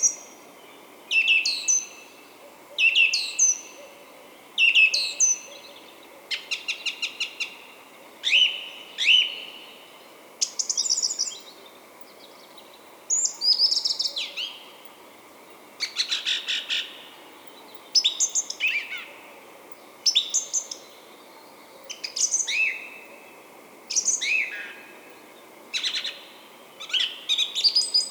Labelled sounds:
Song Thrush (Turdus philomelos)
- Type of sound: song